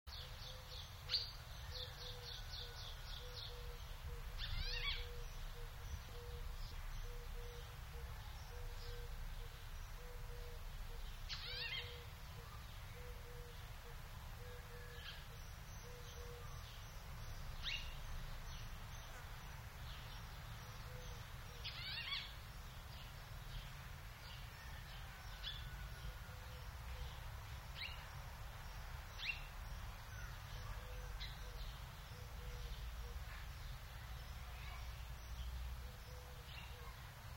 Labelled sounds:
House Bunting (Emberiza sahari)
- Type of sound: call
- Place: oualidia, el jadida, marruecos, Morocco
- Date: 2017-06-21
- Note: Reclamos de una pareja que residía en la casa en la que unos amigos y yo nos alojamos unos días con un macho vecino. Los animales al principio se mostraban desconfiados pero al pasar el tiempo se fueron dejando ver y acercar más